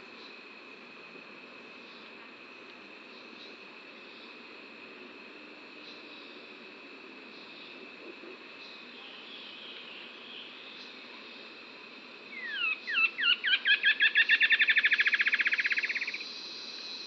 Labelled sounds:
Common Paradise Kingfisher (Tanysiptera galatea)
- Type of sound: song